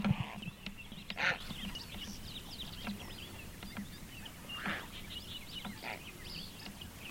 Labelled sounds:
Grey Heron (Ardea cinerea)
- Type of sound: flight call
- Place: Port Alfred, Western District, Eastern Cape, South Africa
- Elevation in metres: 0
- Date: 2016-06-12 09:00
- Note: Bird recorded while calling in flight over a large water pan